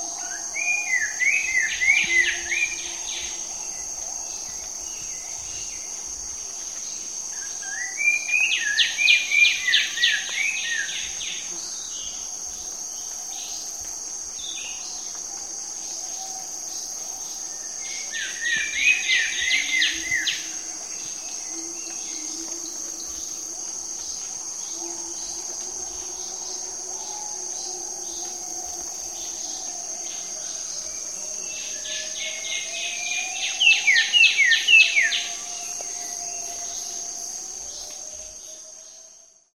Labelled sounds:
Sooty-capped Babbler (Malacopteron affine)
- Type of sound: subsong